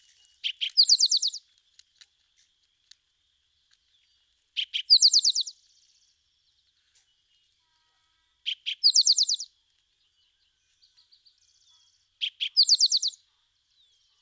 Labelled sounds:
Spotted Towhee (Pipilo maculatus)
- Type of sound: song
- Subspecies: oaxacae
- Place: San Agustín Etla, Oaxaca, Mexico
- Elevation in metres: 1800
- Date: 2020-07-19 07:00
- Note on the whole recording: wildtronics mono amplified, Tascam Dr05 normalized -10db, aufilter